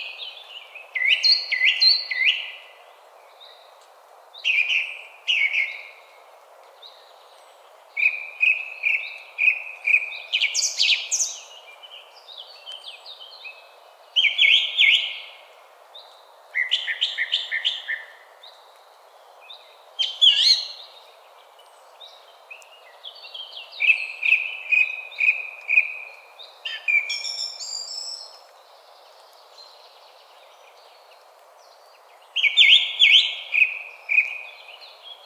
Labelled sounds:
Song Thrush (Turdus philomelos)
- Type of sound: song